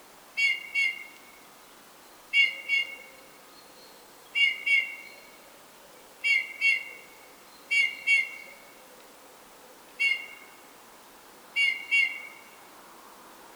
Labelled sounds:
Eurasian Bullfinch (Pyrrhula pyrrhula)
- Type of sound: call